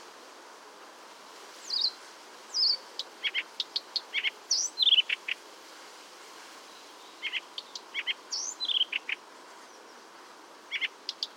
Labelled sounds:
Blyth's Reed Warbler (Acrocephalus dumetorum)